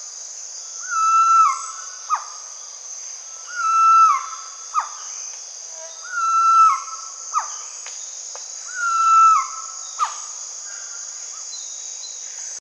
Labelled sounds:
Pavonine Quetzal (Pharomachrus pavoninus)
- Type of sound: song